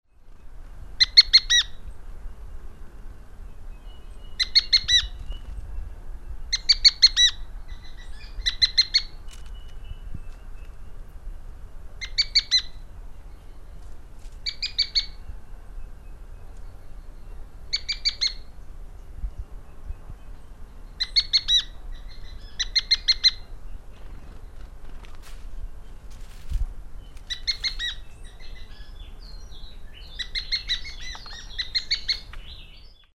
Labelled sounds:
Rusty-headed Spinetail (Synallaxis fuscorufa)
- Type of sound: Song
- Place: San Lorenzo, Sierra Nevada de Santa Marta, Colombia
- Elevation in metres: 2600
- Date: 2010-01-21 7:55